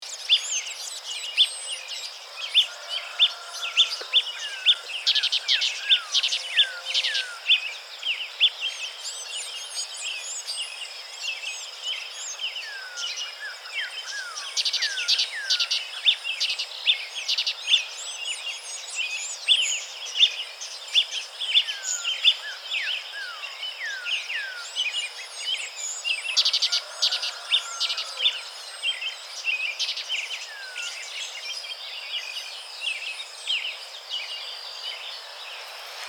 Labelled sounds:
Olive-chested Flycatcher (Myiophobus cryptoxanthus)
- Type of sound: call
- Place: Shaime, Zamora-Chinchipe, Ecuador
- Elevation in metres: 900
- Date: 2007-12-25 17:00